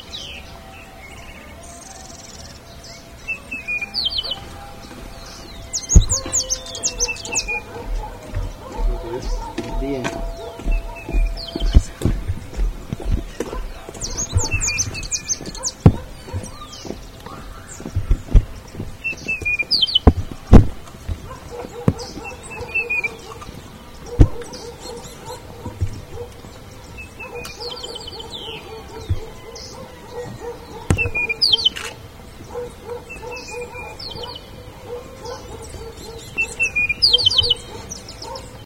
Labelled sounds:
Black-and-white Seedeater (Sporophila luctuosa)
- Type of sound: song